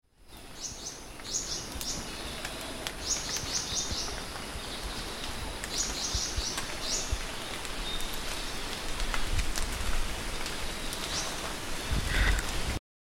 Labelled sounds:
Yellow-rumped Flowerpecker (Prionochilus xanthopygius)
- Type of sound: call
- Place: Crocker NP Headquarters, nr. Keningau, Sabah, Malaysia
- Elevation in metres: 1100
- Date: 2013-09-29 11:30